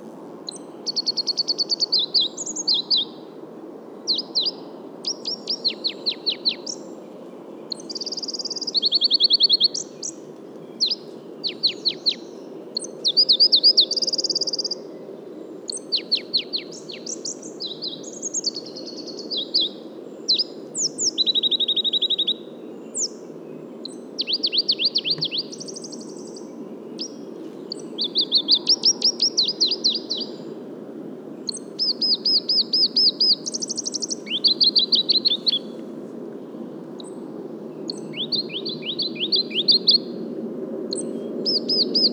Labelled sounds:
Pallas's Leaf Warbler (Phylloscopus proregulus)
- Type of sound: song